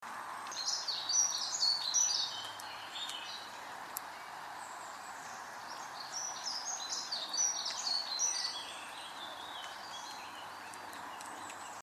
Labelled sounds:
Dunnock (Prunella modularis)
- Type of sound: song
- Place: Königstuhl Heidelberg, Germany
- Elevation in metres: 350
- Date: 2018-05-14 07:56